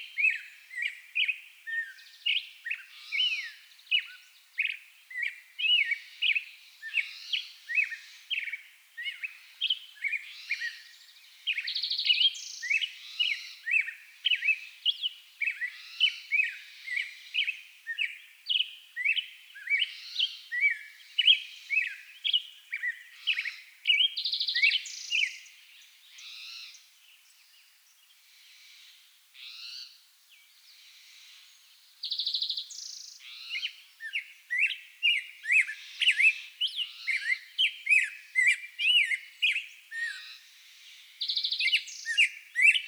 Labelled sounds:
Black-headed Grosbeak (Pheucticus melanocephalus)
- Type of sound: dawn song